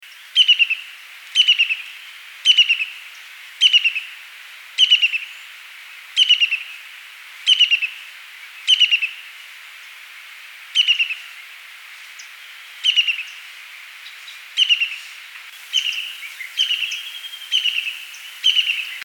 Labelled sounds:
Brown-hooded Kingfisher (Halcyon albiventris)
- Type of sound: song
- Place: Masumbo Camp, Iringa, Iringa Region, Tanzania
- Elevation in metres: 1600
- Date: 2017-06-06 06:51